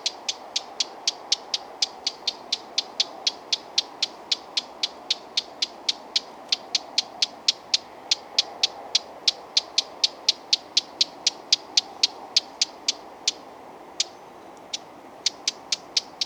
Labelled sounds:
Eastern Subalpine Warbler (Curruca cantillans)
- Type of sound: alarm call